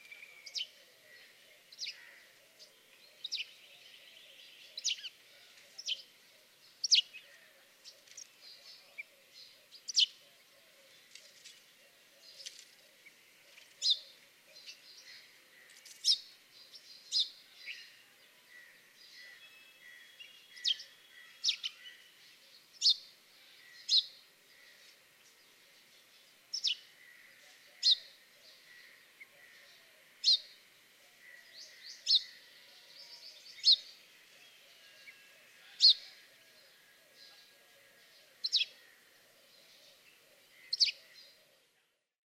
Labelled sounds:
House Sparrow (Passer domesticus)